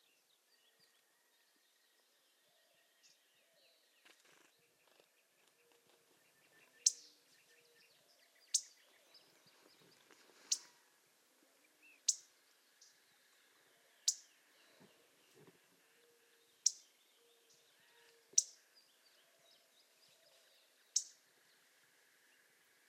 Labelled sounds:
Indigo Bunting (Passerina cyanea)